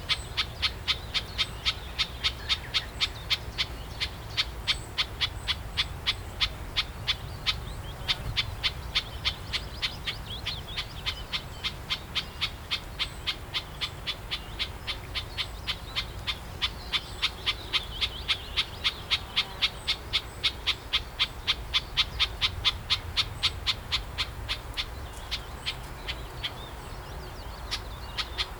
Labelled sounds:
Garden Warbler (Sylvia borin)